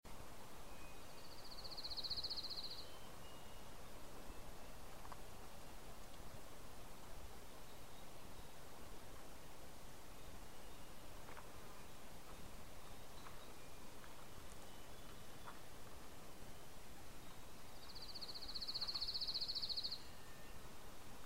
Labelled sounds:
Pine Warbler (Setophaga pinus)
- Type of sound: song
- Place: Baoruco NP, Dominican Republic
- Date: 2000-06-14 00:45